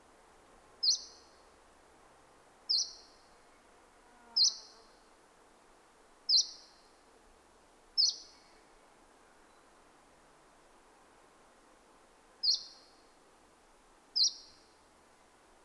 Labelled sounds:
Canary Islands Chiffchaff (Phylloscopus canariensis)
- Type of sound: call